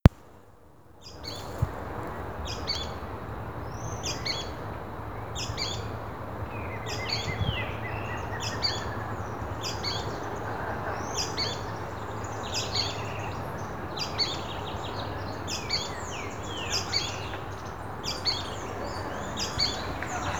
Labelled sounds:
Sooty-fronted Spinetail (Synallaxis frontalis)
- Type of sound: song
- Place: Garupa, Capital, Misiones, Argentina
- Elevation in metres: 90
- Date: 2016-09-29 08:00
- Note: Individuo registrado vocalizando en un sector de vegetación de epífitas a 5 metros del suelo en un remanente de selva paranaense al costado de la Ruta Nacional 12 en la Localidad de Garupá Misiones